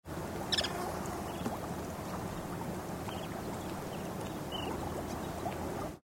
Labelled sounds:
Greater Sand Plover (Charadrius leschenaultii)
- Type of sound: flight call
- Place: Yongxing Reclaimed Land, Fangyuan Township, Changhua County, Taiwan
- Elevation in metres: 0
- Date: 2011-07-15 13:45